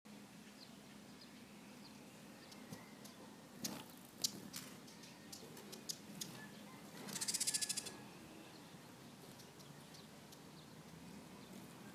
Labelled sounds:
Broad-billed Hummingbird (Cynanthus latirostris)
- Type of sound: call, flight call, song
- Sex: female, male
- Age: adult
- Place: Pocitos, Aguascalientes Municipality, Aguascalientes, Mexico
- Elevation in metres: 1900
- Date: 2016-06-08 09:00
- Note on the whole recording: Two males fighting and one female present